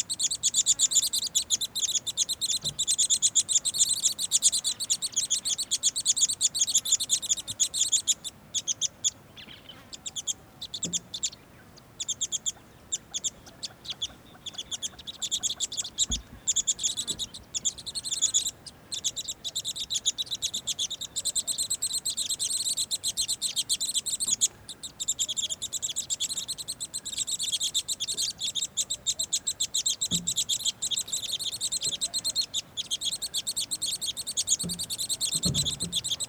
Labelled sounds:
African Silverbill (Euodice cantans)
- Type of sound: song
- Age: adult
- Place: University Campus, Maiduguri, Borno, Nigeria
- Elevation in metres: 320
- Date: 2024-01-12 17:00
- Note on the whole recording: A flock in a thick bushy shrub